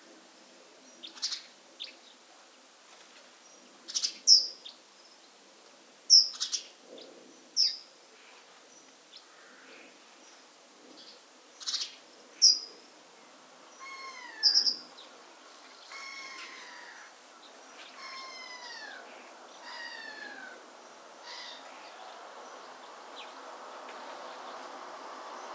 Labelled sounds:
Red Crossbill (Loxia curvirostra)
- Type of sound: call, flight call
- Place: Knott End-on-Sea, Fylde, Lancashire, England, United Kingdom
- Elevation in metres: 0
- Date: 2017-11-15 09:10
- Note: N4. Identification confirmed by Ralph Martin. Recorded using a Sony PCM-M10 digital audio recorder. Edited using Audacity; high pass filter